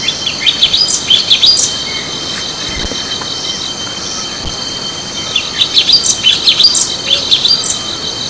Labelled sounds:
Orange-bellied Leafbird (Chloropsis hardwickii)
- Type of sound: song
- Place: Manmao, Arunachal Pradesh, India
- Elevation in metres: 550
- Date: 2013-10-20 07:30